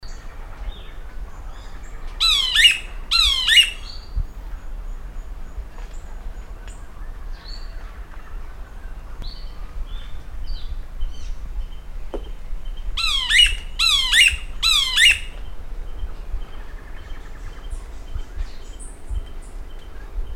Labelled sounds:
Stripe-cheeked Woodpecker (Piculus callopterus)
- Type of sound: call
- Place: Altos del Torreón, Altos de Cerro Azul, Panama
- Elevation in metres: 800
- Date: 2014-10-26 11:00
- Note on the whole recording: A juvenile bird. Probably calling to parents, who eventually replied from some distance away